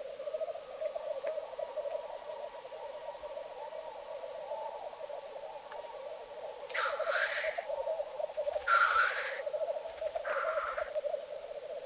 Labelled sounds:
Black Grouse (Lyrurus tetrix)
- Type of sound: lekking